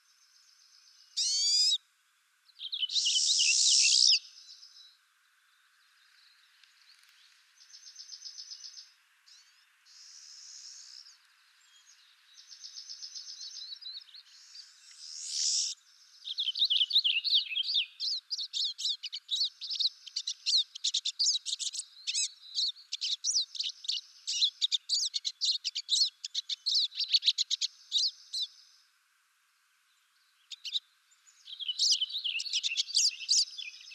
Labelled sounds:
Pine Siskin (Spinus pinus)